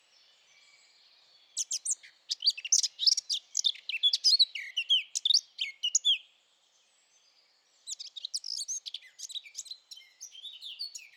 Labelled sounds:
Eurasian Blackcap (Sylvia atricapilla)
- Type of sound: song
- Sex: male
- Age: adult
- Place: Arrondissement de Montbard (near Le Val-Larrey), Côte-d'Or, Bourgogne-Franche-Comté, France
- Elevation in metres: 340
- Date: 2023-05-03 07:30
- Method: in the hand